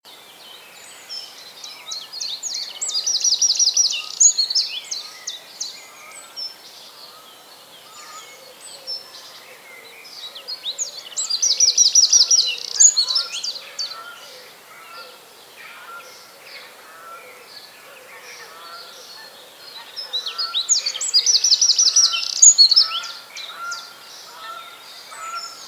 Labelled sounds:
Eurasian Wren (Troglodytes troglodytes)
- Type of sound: song
- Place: Geel, Antwerpen, Vlaanderen, Belgium
- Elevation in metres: 20
- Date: 2020-04-04 08:00